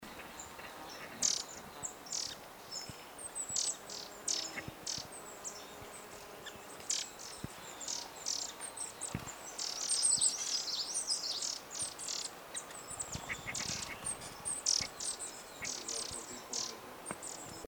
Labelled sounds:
Black-browed Bushtit (Aegithalos bonvaloti)
- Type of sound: call
- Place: South of Zhongdian, China
- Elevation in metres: 3400
- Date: 2008-06-06 16:35